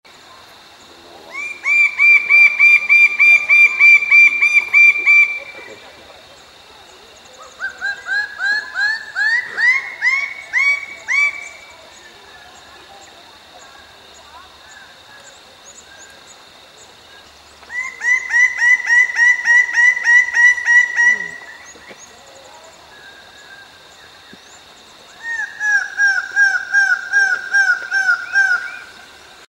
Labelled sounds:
Lesser Bird-of-paradise (Paradisaea minor)
- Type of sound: song
- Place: near Kumul Lodge, Enga province, Papua New Guinea
- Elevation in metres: 2800
- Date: 2008-08-21 07:00
- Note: Male calling from a perch prior to the main lek starting